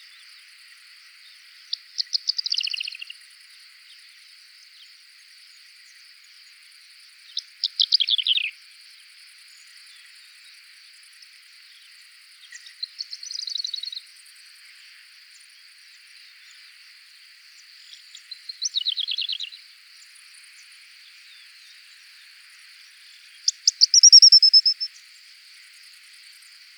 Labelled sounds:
Greater Short-toed Lark (Calandrella brachydactyla)
- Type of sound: song